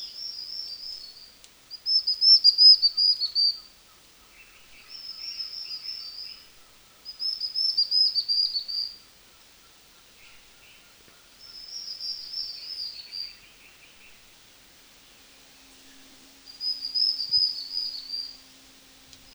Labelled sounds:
White-bibbed Antbird (Myrmoderus loricatus)
- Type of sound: song